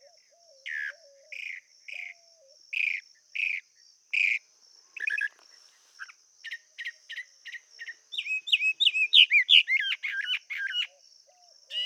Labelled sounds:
Northern Mockingbird (Mimus polyglottos)